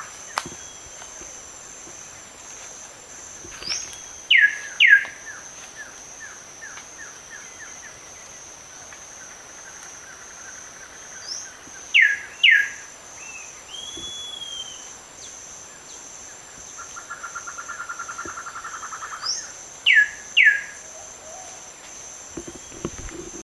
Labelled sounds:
Buff-breasted Wren (Cantorchilus leucotis)
- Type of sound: call